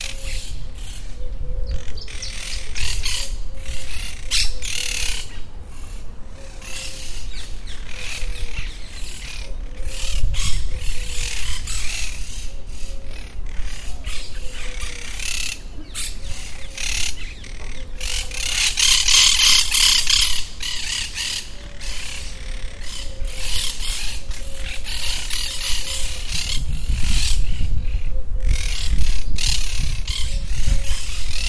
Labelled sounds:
Monk Parakeet (Myiopsitta monachus)
- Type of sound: call, flight call
- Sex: female, male
- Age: adult
- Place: Ten-Bel (Arona), Tenerife, Canary Islands, Spain
- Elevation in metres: 10
- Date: 2023-03-11 10:00
- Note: The recording was obtained very close to several communal nests occupied by adult birds, being possible there were also juveniles or chicks at the nests (not confirmed)